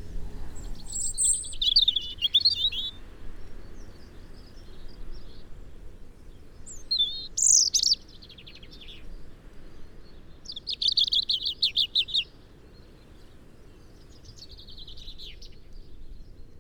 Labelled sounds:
European Robin (Erithacus rubecula)
- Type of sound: song